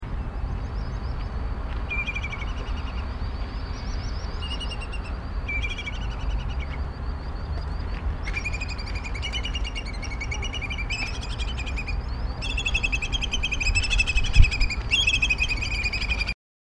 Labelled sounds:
Eurasian Whimbrel (Numenius phaeopus)
- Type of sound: call
- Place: Plaiaundi, Irun, Gipuzkoa, Euskadi, Spain
- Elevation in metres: 0
- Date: 2015-09-18 18:57